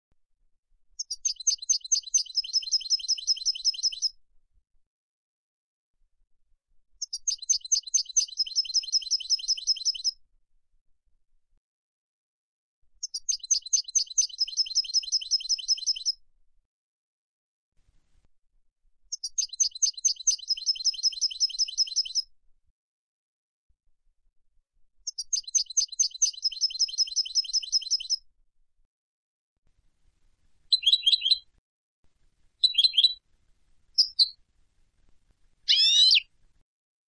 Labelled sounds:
European Goldfinch (Carduelis carduelis)
- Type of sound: song
- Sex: male
- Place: Istanbul, Bahçelievler, İstanbul, Turkey
- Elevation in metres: 70
- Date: 2017-03-04 06:30